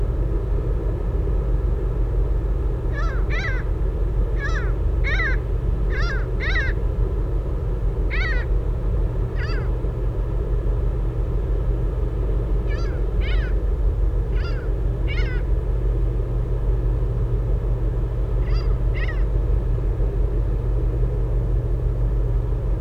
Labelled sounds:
Mediterranean Gull (Ichthyaetus melanocephalus)
- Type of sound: nocturnal flight call
- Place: Devesa de L'Albufera, Valencia, Spain
- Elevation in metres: 0
- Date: 2022-03-11 01:30